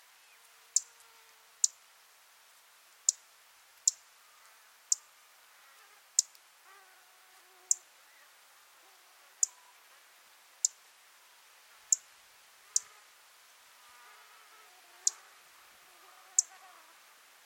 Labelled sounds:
LeConte's Sparrow (Ammospiza leconteii)
- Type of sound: call
- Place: Invermay No. 305 (near Invermay), Division No. 9, Saskatchewan, Canada
- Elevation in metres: 550
- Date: 2015-08-12 12:56
- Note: Recorded with Sennheiser ME66 /K6 and Olympus LS-14. Same individual as XC296018, XC296019, and XC296020. Modifications: HPF with 12dB roll-off. Current location not exact. Will update with exact GPS coordinate later